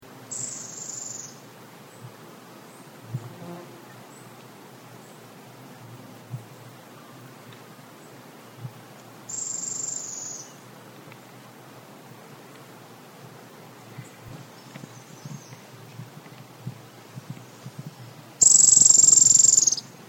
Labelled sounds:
Spotted Barbtail (Premnoplex brunnescens)
- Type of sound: song
- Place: Old rd Cochabamba - V. Tunari, Camp 3; Carrasco NP, Cochabamba, Bolivia
- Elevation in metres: 1500
- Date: 1996-08-22 10:10